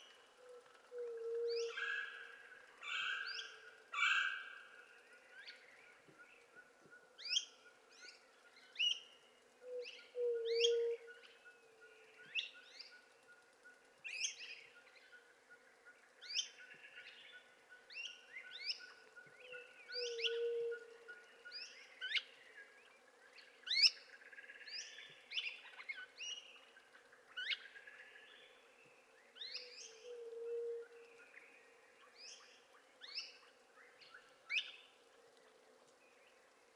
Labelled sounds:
Nutting's Flycatcher (Myiarchus nuttingi)
- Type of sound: dawn song